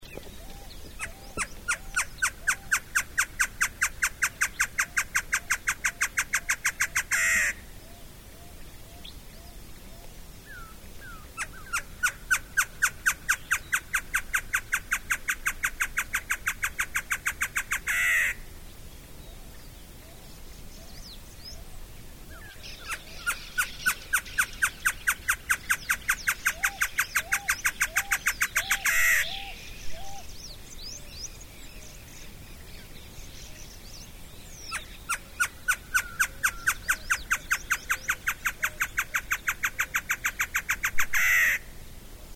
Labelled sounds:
Great Antshrike (Taraba major)
- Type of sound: song
- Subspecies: stagurus
- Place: 4km S of Canudos, Bahia, Brazil
- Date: 2001-04-15 13:55
- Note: caatinga shrub. During recording the bird is turning its head a few times, and this is noticeable in amplitude